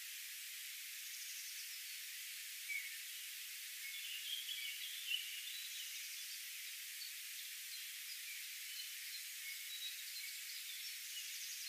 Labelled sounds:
Eurasian Blue Tit (Cyanistes caeruleus)